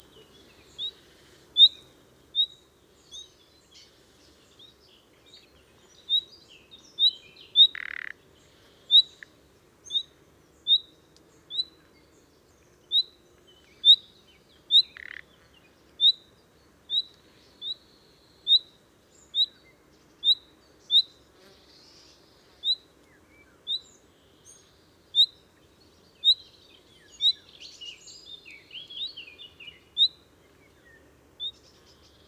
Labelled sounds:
Common Nightingale (Luscinia megarhynchos)
- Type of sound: alarm call
- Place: Arrondissement de Montbard (near Juilly), Côte-d'Or, Bourgogne-Franche-Comté, France
- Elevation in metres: 300
- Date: 2022-07-04 10:00